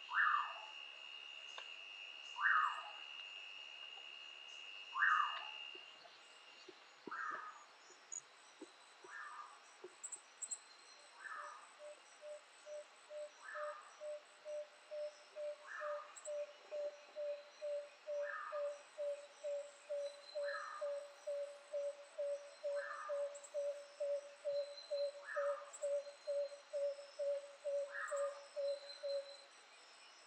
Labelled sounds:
Tawny-bellied Screech Owl (Megascops watsonii)
- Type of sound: song